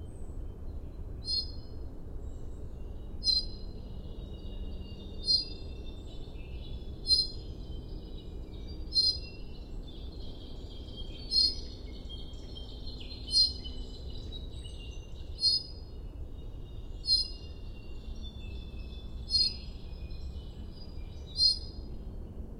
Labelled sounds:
Brown-backed Solitaire (Myadestes occidentalis)
- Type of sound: call